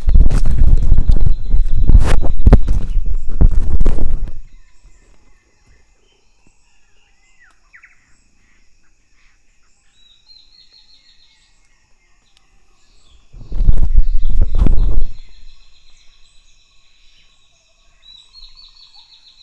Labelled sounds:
Dot-winged Antwren (Microrhopias quixensis)
- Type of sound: song